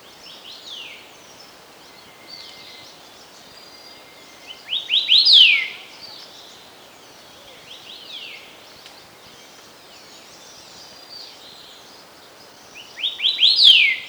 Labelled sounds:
White-eared Sibia (Heterophasia auricularis)
- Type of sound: song